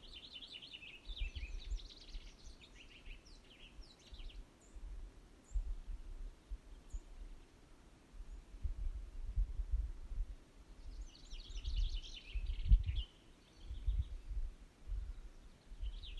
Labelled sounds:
Purple Finch (Haemorhous purpureus)
- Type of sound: song